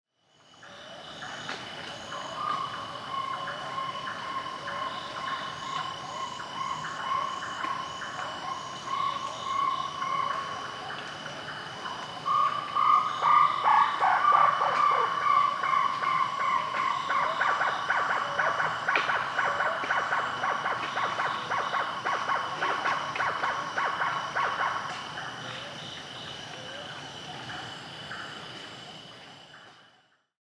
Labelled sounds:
Jungle Owlet (Glaucidium radiatum)
- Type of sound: song
- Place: Bardiya National Park, Bardiya, Lumbini Province, Nepal
- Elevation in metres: 170
- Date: 2023-02-27 05:00